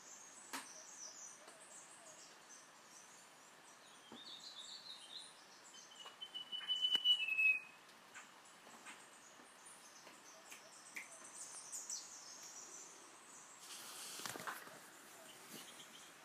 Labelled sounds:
Russet-crowned Warbler (Myiothlypis coronata)
- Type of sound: song